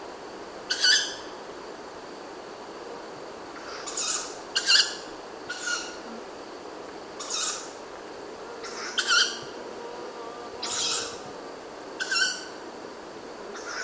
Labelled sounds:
Tawny Owl (Strix aluco)
- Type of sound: begging call, call
- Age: juvenile
- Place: Saint-Servant, Morbihan, Bretagne, France
- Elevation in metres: 40
- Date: 2020-06-20 22:30